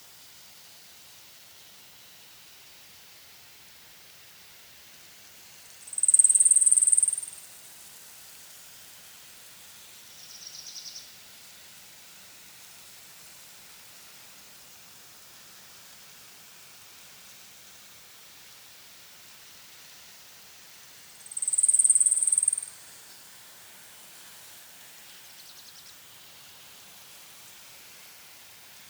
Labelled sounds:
Blackpoll Warbler (Setophaga striata)
- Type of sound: song